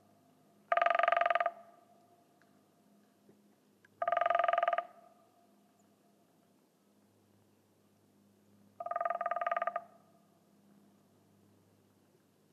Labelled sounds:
Arizona Woodpecker (Leuconotopicus arizonae)
- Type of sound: drumming